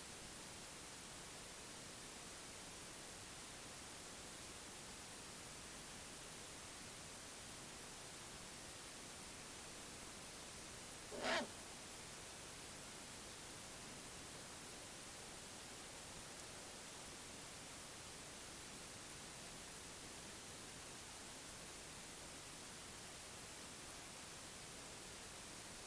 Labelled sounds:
Ural Owl (Strix uralensis)